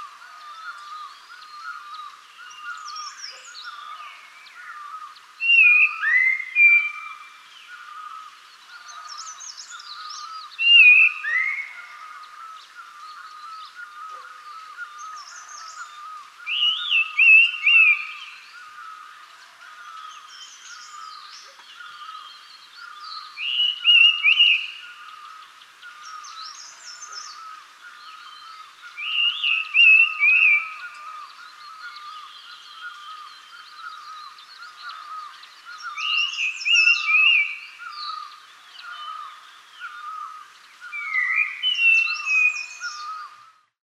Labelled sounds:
Long-billed Thrush (Zoothera monticola)
- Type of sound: song